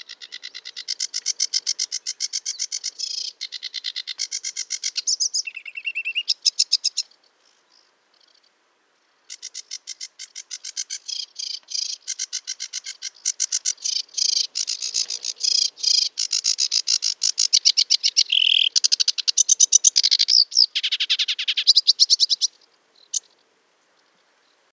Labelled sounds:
Sedge Warbler (Acrocephalus schoenobaenus)
- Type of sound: song